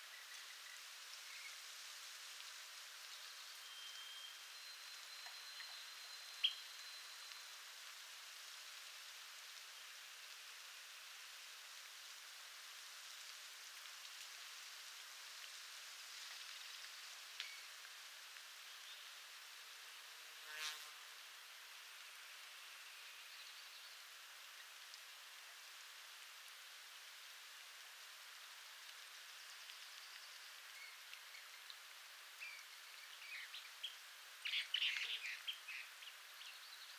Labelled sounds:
Alder Flycatcher (Empidonax alnorum)
- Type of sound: call